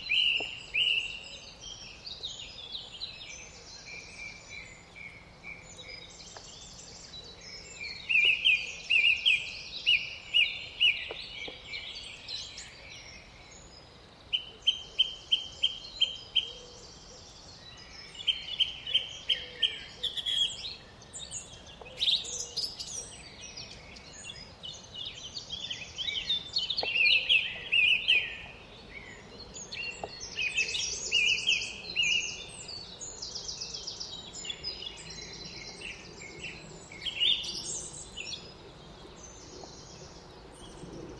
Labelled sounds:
Song Thrush (Turdus philomelos)
- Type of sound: song